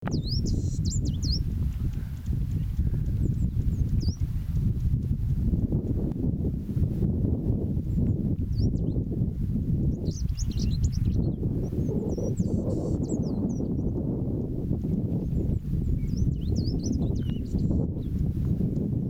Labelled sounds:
Fairy Flycatcher (Stenostira scita)
- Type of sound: call
- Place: Bankfontein campsite, Luckhof, Free State, South Africa
- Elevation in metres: 1200
- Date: 2018-05-09 14:30